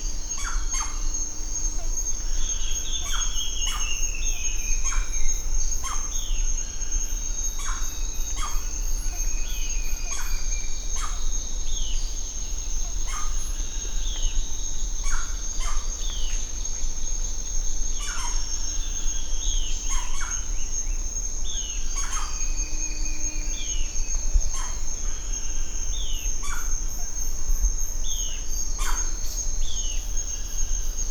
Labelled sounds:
Stresemann's Bristlefront (Merulaxis stresemanni)
- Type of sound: call